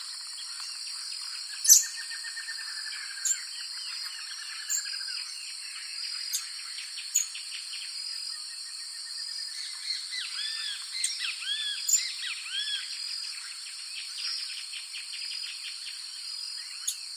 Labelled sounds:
Cattle Tyrant (Machetornis rixosa)
- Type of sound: call
- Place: Reserva Ecológica de Guapi Açu (REGUA), RJ, Brazil
- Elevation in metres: 30
- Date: 2015-11-22 06:45